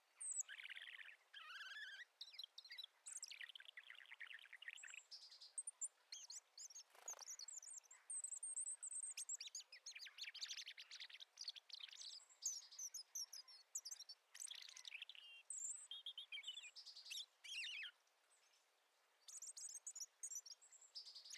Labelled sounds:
European Robin (Erithacus rubecula)
- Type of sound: call, song, subsong
- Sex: male
- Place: Underhill Farm, Peak National Park, Staffordshire, England, United Kingdom
- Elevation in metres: 340
- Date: 2018-03-09 11:00